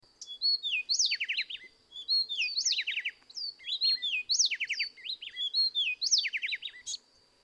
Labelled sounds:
Happy Wren (Pheugopedius felix)
- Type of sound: duet
- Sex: female, male
- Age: adult
- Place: Rancho Tierra Colorada, Mexico
- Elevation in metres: 800
- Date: 2021-11-18 08:00